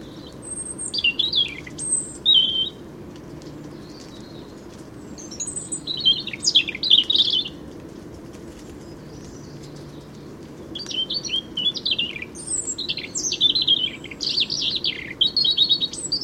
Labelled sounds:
European Robin (Erithacus rubecula)
- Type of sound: song